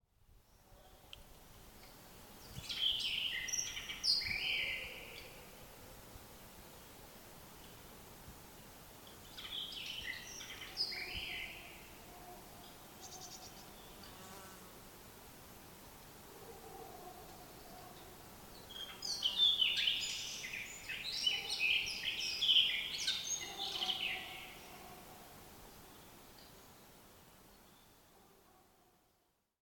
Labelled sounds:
Blue Rock Thrush (Monticola solitarius)
- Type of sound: song
- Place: Fara San Martino, Provincia di Chieti, Abruzzo, Italy
- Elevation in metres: 440
- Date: 2022-08-16 06:00
- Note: Singing on the walls of the Gorges of Fara